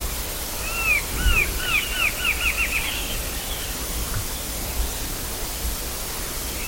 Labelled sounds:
Rufous-winged Antshrike (Thamnophilus torquatus)
- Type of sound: song
- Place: Morro Vermelho, Nísia Floresta, Rio Grande do Norte, Brazil
- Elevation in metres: 70
- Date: 2004-11-18 05:30